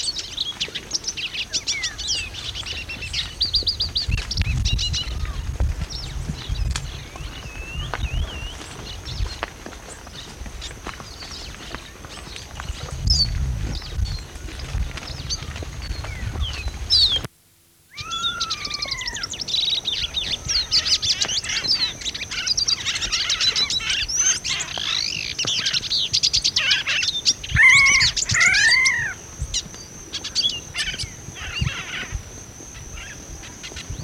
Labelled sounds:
Saffron Siskin (Spinus siemiradzkii)